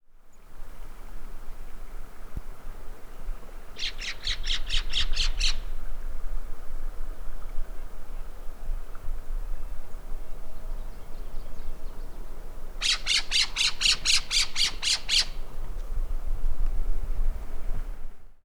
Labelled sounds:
Woodhouse's Scrub Jay (Aphelocoma woodhouseii)
- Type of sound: call
- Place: Kanarraville, Iron County, Utah, United States
- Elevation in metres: 1700
- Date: 2024-04-17 06:55